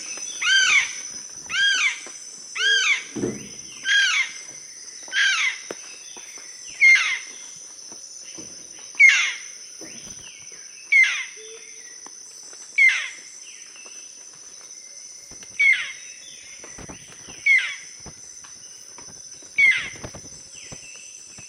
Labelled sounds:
Hombron's Kingfisher (Actenoides hombroni)
- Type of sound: call
- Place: PICOP, Bislig, Mindanao, Philippines
- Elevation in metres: 160
- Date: 2016-05-31 05:30